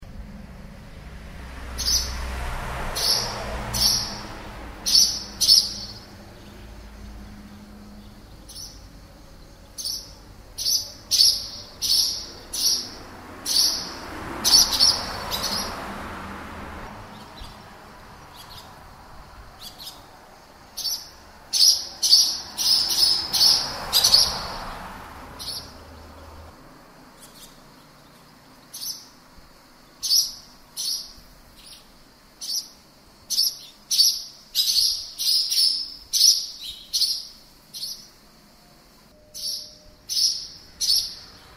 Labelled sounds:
Barn Swallow (Hirundo rustica)
- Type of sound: alarm call
- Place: Mandatoriccio, Cosenza, Calabria, Italy
- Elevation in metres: 0
- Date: 2013-07-13 14:32
- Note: Calls emitted near the nest